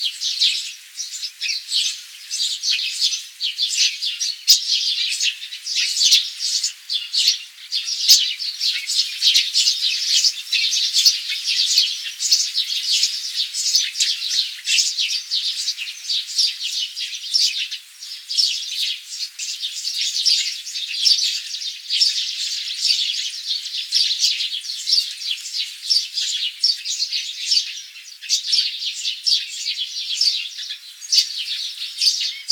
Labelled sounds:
Eurasian Tree Sparrow (Passer montanus)
- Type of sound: call
- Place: Vauvert, Gard, Languedoc-Roussillon, France
- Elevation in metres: 0
- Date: 2017-04-07 08:00